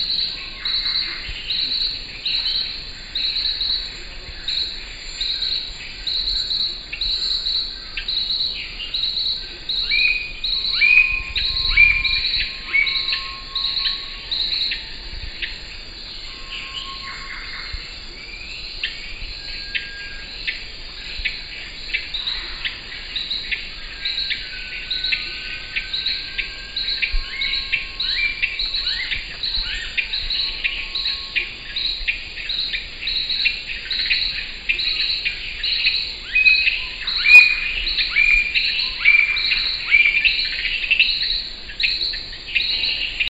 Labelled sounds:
Uniform Woodcreeper (Hylexetastes uniformis)
- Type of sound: song